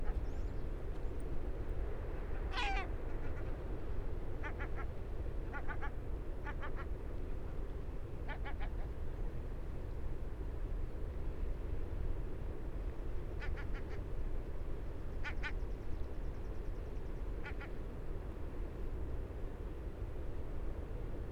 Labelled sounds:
Great Black-backed Gull (Larus marinus)
- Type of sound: flight call
- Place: Skokholm Island, Pembrokeshire, Wales, United Kingdom
- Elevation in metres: 30
- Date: 2016-05-19 06:23